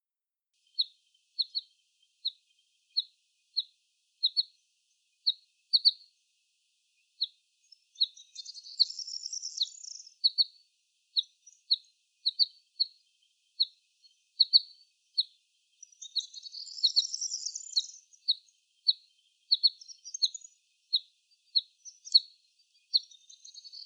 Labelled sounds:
Finsch's Wheatear (Oenanthe finschii)
- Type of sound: call
- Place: Denizkent, Manavgat, Antalya, Turkey
- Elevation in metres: 10
- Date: 2019-03-16 07:02